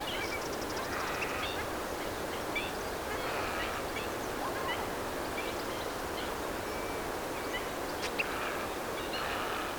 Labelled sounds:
Little Egret (Egretta garzetta)
- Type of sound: call
- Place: Santa Maria (near Tavira), Tavira, Faro, Portugal
- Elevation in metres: 0
- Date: 2019-03-23 18:45
- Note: Gravador / Recorder - Zoom H1n - BOYA BY-MM1 Gravação feita em zona de salinas. / Recording made in salinas zone